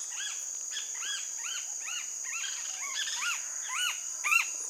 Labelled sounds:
Great Kiskadee (Pitangus sulphuratus)
- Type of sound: song
- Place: Pital (near Boca Tapada), San Carlos, Provincia de Alajuela, Costa Rica
- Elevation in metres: 60
- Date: 2024-02-09 11:00